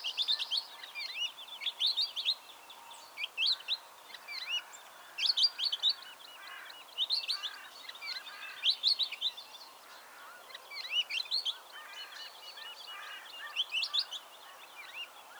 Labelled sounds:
Woodlark (Lullula arborea)